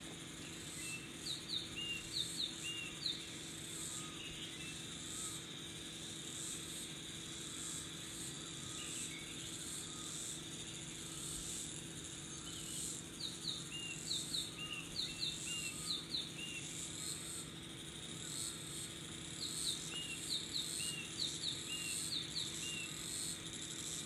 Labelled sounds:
Yellow-cheeked Tit (Machlolophus spilonotus)
- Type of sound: song
- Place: Heshun Ancient Town, Baoshan, Yunnan, China
- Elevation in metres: 1600
- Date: 2022-05-21 11:43